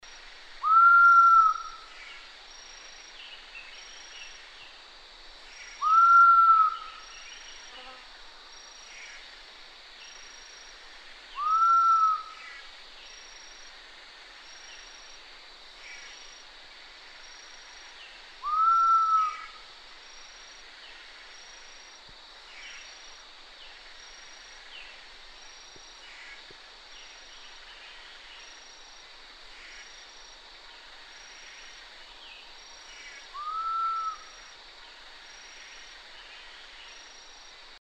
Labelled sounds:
Giant Pitta (Hydrornis caeruleus)
- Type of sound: song
- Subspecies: hosei
- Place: Danum Valley Field Centre, Danum Valley, Sabah, Borneo, Malaysia
- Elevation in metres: 160
- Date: 2008-06-26